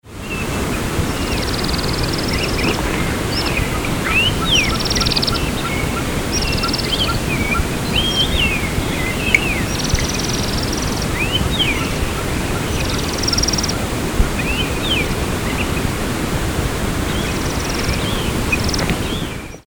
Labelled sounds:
Chestnut-winged Cinclodes (Cinclodes albidiventris)
- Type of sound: song
- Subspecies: albidiventris
- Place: Tungurahua: 1 km SE Lag. del Tambo, Cordillera de los Llanganates, Ecuador
- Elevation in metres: 3700
- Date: 1992-05-03 06:00